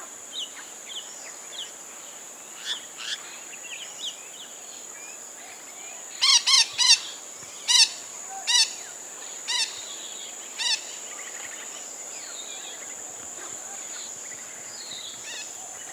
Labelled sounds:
Long-tailed Parakeet (Psittacula longicauda)
- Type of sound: call